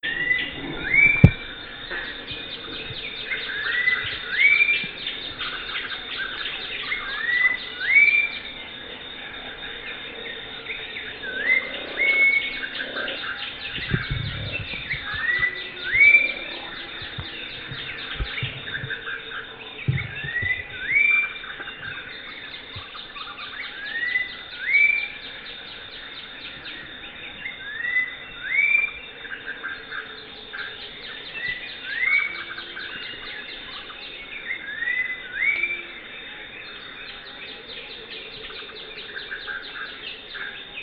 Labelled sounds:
Tanzanian Illadopsis (Illadopsis distans)
- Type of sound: call, song
- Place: Unguja Ukuu (western part of Jozani NP_rarely visited_includes birds from just outside the forest), Tanzania
- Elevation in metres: 40
- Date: 2021-02-01 06:14